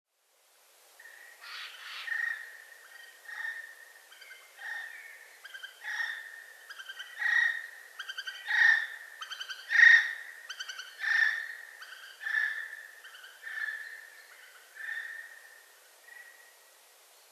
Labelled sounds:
Eurasian Jay (Garrulus glandarius)
- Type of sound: call
- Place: Madonas novads, Vidzeme, Latvia
- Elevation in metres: 100
- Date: 2017-04-18 09:50
- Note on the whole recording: Flying around. Not seen. Amplified. Recorded from webcam Lesser spotted eagle (Mazais erglis) 2 Madonas novads, Vidzeme, Latvia